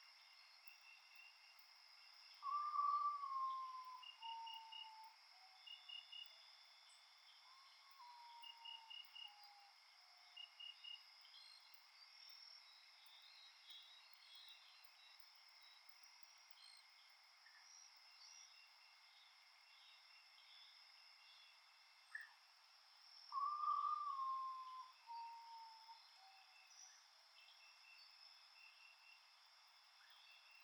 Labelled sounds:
Common Potoo (Nyctibius griseus)
- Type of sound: song